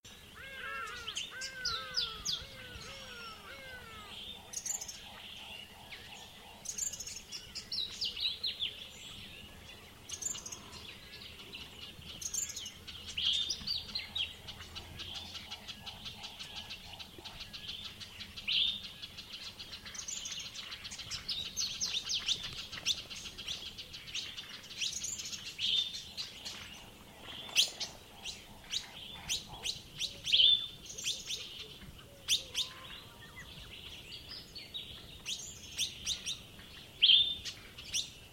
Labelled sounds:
Grey Sunbird (Cyanomitra veroxii)
- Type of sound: call
- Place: Kirkwood, Western District, Eastern Cape, South Africa
- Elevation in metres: 220
- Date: 2016-05-14 09:30